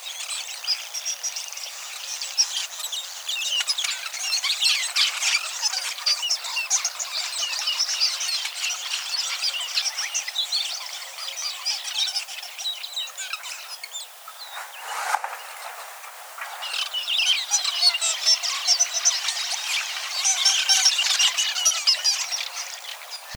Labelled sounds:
Lesser Masked Weaver (Ploceus intermedius)
- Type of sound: call